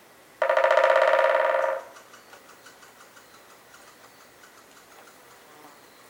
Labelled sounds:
White-backed Woodpecker (Dendrocopos leucotos)
- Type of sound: drumming
- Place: Shizen Kansatsu No Mori, Amami, Kagoshima, Japan
- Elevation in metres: 170
- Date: 2018-05-18 11:34
- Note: Same bird as the recording by me from the same location 2 minutes apart